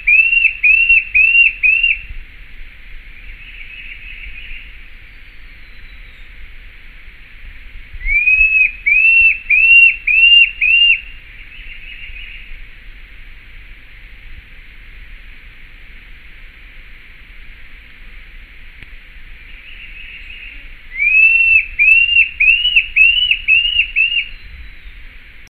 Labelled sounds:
Tufted Antshrike (Mackenziaena severa)
- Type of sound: song